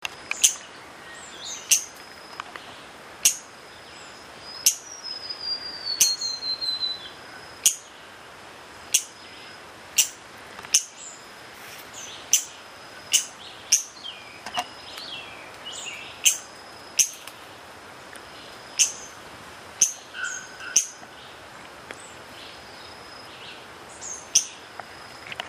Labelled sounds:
Buff-fronted Foliage-gleaner (Dendroma rufa)
- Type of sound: call
- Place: Cotia, Cotia, São Paulo, Brazil
- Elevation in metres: 800
- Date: 2015-01-26 14:30